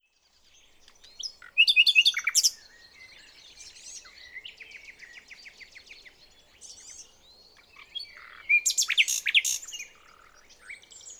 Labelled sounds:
Common Nightingale (Luscinia megarhynchos)
- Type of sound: song
- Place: Valencia de Don Juan (near Campazas), León, Castile and León, Spain
- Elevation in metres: 750
- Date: 2024-04-16 8:00